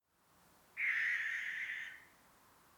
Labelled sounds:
Western Barn Owl (Tyto alba)
- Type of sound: nocturnal flight call
- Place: Rheden, Rheden, Gelderland, Netherlands
- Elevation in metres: 10
- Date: 2019-11-22 23:08
- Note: during night recording in garden